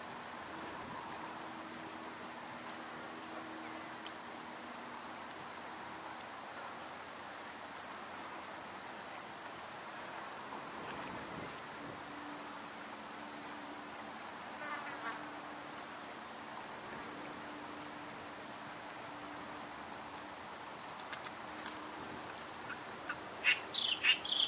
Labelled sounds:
Clamorous Reed Warbler (Acrocephalus stentoreus)
- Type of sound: song